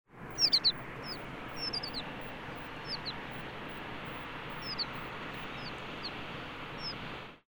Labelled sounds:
Horned Lark (Eremophila alpestris)
- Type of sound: flight call
- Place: Oyhut Game Range, Ocean Shores, Grays Harbor, Washington, United States
- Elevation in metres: 10
- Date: 2012-10-06 14:00
- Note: A single bird flying away, from the 'alpine' ssp group